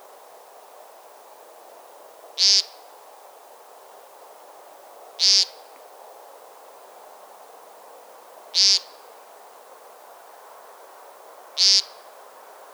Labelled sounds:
American Woodcock (Scolopax minor)
- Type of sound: call